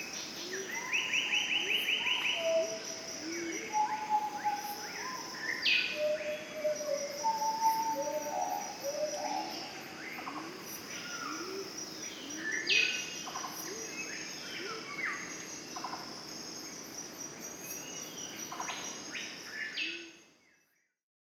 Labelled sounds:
Hooded Butcherbird (Cracticus cassicus)
- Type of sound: song